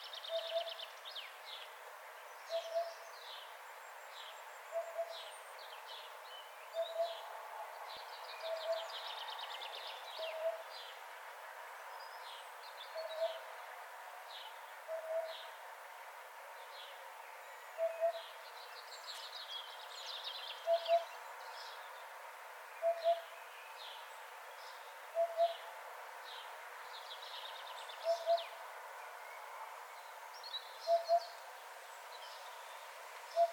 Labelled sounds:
Eurasian Hoopoe (Upupa epops)
- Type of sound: song
- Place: Montardon, Pyrénées-Atlantiques, Aquitaine, France
- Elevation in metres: 200
- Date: 2020-05-02 10:00